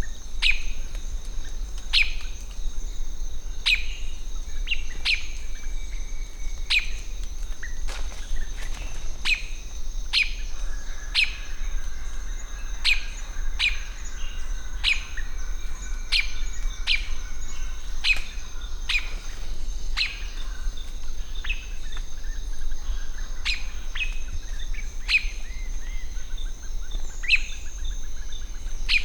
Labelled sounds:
White-shouldered Fire-eye (Pyriglena leucoptera)